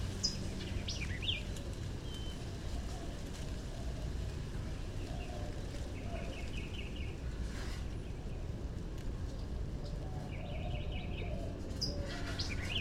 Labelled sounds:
White-eyed Vireo (Vireo griseus)
- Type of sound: song